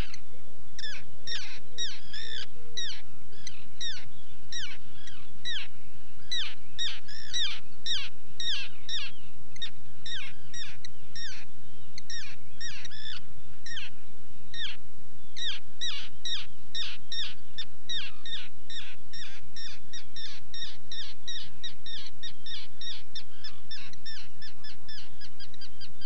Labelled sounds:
Common Tern (Sterna hirundo)
- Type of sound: flight call